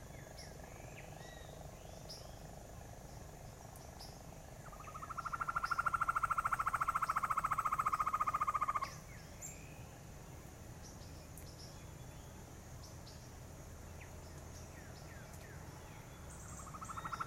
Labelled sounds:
Masked Antpitta (Hylopezus auricularis)
- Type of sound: song